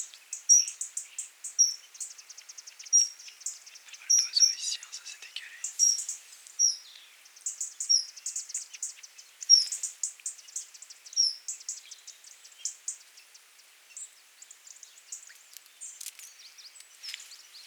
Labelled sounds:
Dunnock (Prunella modularis)
- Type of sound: call
- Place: Ouessant, Finistère, Bretagne, France
- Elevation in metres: 30
- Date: 2021-11-08 09:30